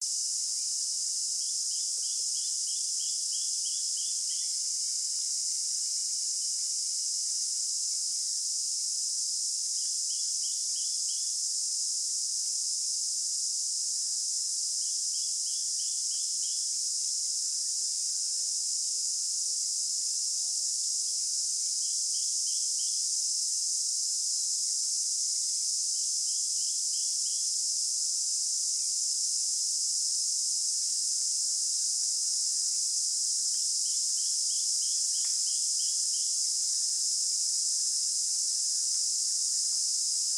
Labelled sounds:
Sharpe's Apalis (Apalis sharpii)
- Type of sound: call
- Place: Kakum National Park, Ghana
- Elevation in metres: 200
- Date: 2022-12-30 07:00